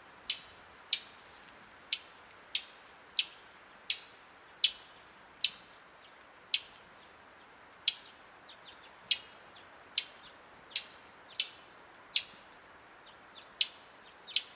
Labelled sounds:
Red Fox Sparrow (Passerella iliaca)
- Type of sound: call